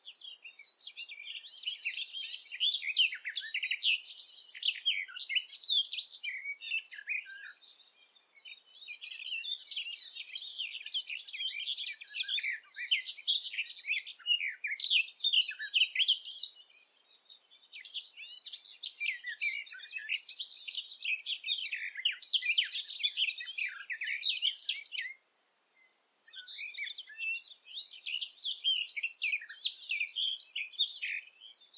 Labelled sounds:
Garden Warbler (Sylvia borin)
- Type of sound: song